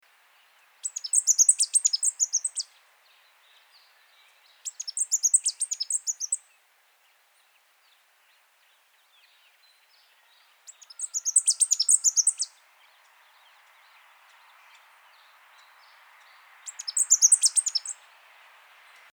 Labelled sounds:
Cinnamon-tailed Sparrow (Peucaea sumichrasti)
- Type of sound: song
- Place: Oaxaca: West of Tehuantepec, Mexico
- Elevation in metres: 110
- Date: 2015-03-24 06:50
- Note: same bird as XC274349